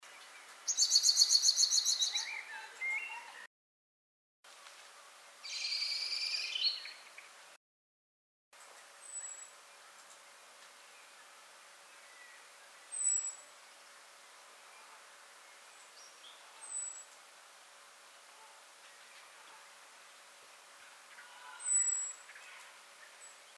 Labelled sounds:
Common Blackbird (Turdus merula)
- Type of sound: alarm call, call
- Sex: male
- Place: Castricum, Castricum, Noord-Holland, Netherlands
- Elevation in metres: 0
- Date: 2018-05-03 19:50
- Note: Two different calls from the same male, and some alarm calls, cut from a long recording. I inserted two pauses to indicate that the calls are not given in sequence